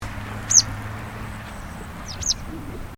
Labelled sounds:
Citrine Wagtail (Motacilla citreola)
- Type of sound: song
- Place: Kaziranga National Park, Assam, India
- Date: 2009-02-20